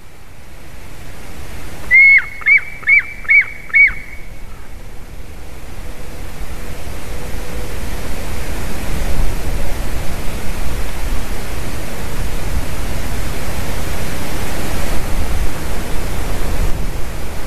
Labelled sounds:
White-tailed Eagle (Haliaeetus albicilla)